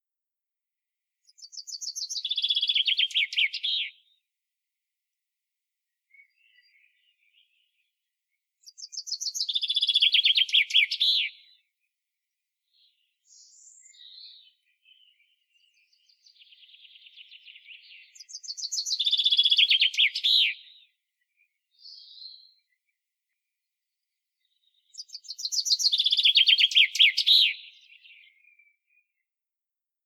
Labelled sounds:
Common Chaffinch (Fringilla coelebs)
- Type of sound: song
- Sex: male
- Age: adult
- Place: Ratingen-Lintorf, Mettmann, Nordrhein-Westfalen, Germany
- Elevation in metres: 40
- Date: 2015-05-10 15:49